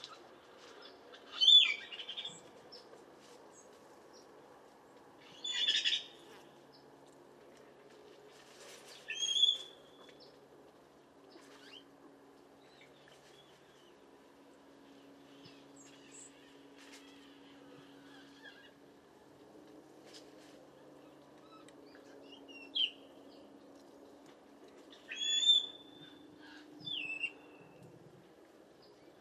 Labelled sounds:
Great-tailed Grackle (Quiscalus mexicanus)